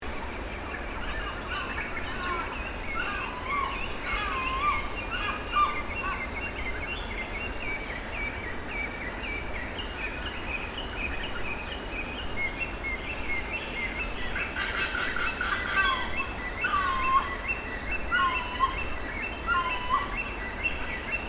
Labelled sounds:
Black-casqued Hornbill (Ceratogymna atrata)
- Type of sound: song
- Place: Lobeke National Park, Headquarters, Mambele, Cameroon
- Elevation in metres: 550
- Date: 2019-03-15 08:30